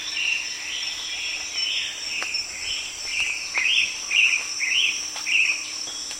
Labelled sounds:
Yellow-bellied Bulbul (Alophoixus phaeocephalus)
- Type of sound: song
- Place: Tabin Wildlife Preserve, Lahad Datu, Sabah, Malaysia
- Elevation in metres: 280
- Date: 2013-08-24 09:30